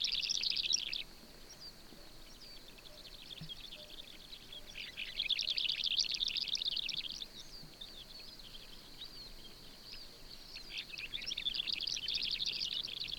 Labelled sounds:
Mediterranean Short-toed Lark (Alaudala rufescens)